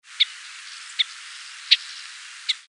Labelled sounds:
Pampas Meadowlark (Leistes defilippii)
- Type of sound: call
- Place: Bahia Blanca, Buenos Aires, Argentina
- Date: 1999-12-11